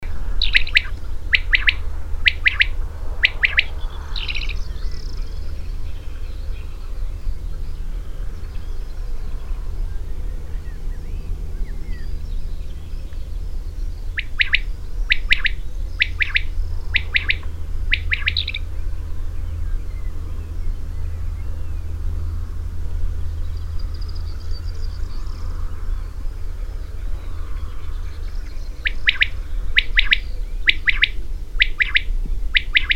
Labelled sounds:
Common Quail (Coturnix coturnix)
- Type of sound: call
- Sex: male
- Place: Ryedale District (near Helperthorpe), North Yorkshire, England, United Kingdom
- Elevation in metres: 100
- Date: 2008-06-13 21:44
- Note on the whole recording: Quail calling ... parabolic ... not filtered